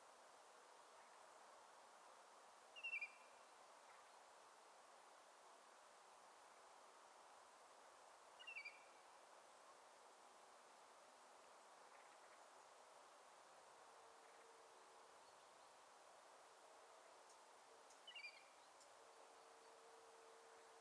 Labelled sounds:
Little Grebe (Tachybaptus ruficollis)
- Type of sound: call